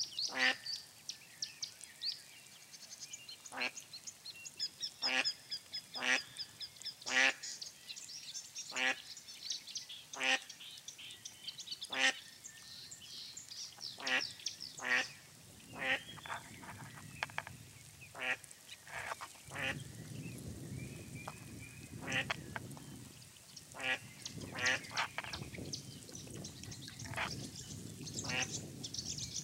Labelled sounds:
Mallard (Anas platyrhynchos)
- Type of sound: call